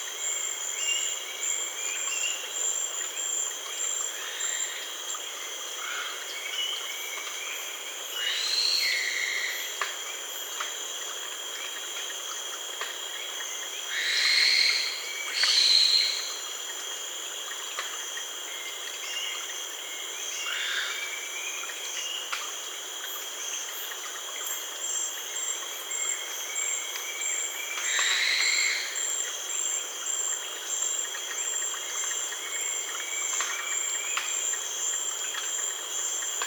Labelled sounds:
Double-banded Pygmy Tyrant (Lophotriccus vitiosus)
- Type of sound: song